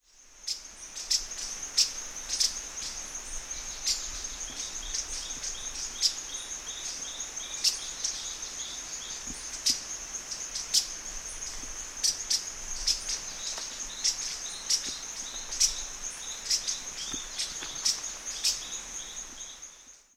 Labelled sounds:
Dusky-faced Tanager (Mitrospingus cassinii)
- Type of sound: call
- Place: El Valle de Antón - above El Macho waterfall, Panama
- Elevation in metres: 700
- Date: 2018-07-15 08:00
- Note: Small group seen well on steep bank above road